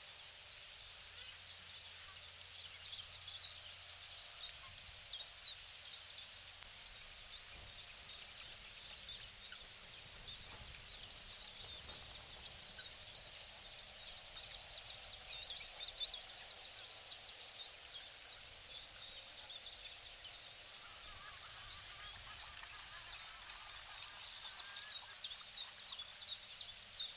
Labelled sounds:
Common Chiffchaff (Phylloscopus collybita)